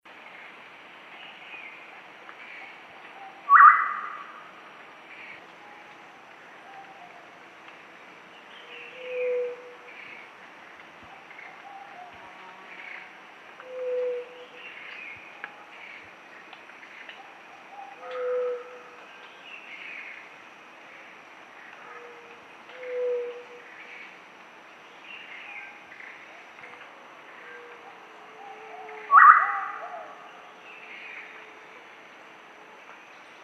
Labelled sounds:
Black-capped Tinamou (Crypturellus atrocapillus)
- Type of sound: song
- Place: Rio Cuchichá, Parque Estadual Chandless, Manoel Urbano, Acre, Brazil
- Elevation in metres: 200
- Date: 2008-02-24 13:50
- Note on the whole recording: DCB 609-24